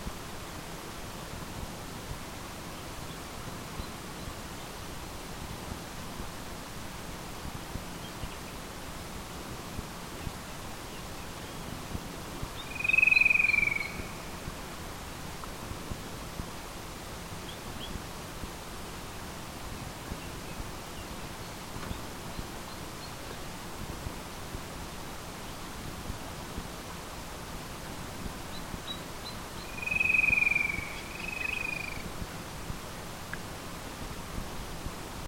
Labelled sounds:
Fan-tailed Cuckoo (Cacomantis flabelliformis)